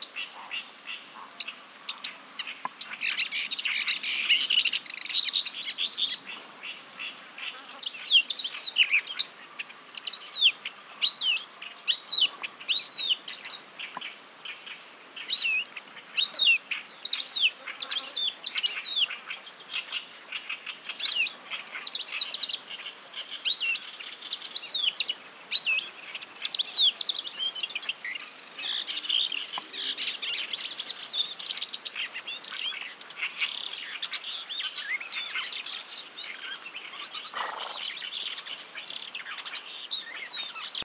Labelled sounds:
Paddyfield Warbler (Acrocephalus agricola)
- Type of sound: song